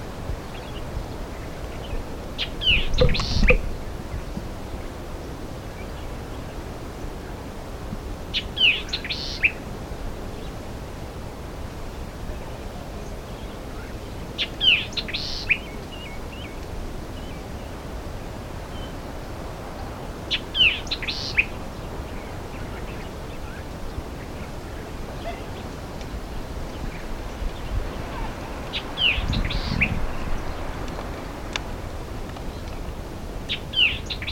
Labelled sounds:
White-eyed Vireo (Vireo griseus)
- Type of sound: song